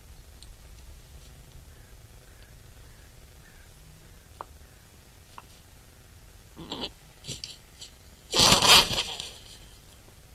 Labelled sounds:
Hooded Crow (Corvus cornix)